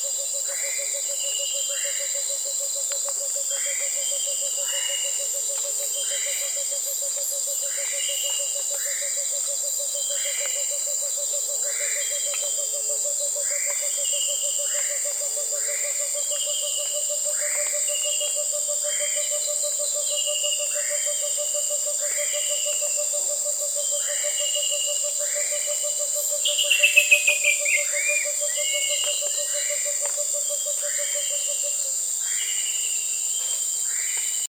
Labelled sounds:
Tawny-bellied Screech Owl (Megascops watsonii)
- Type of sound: song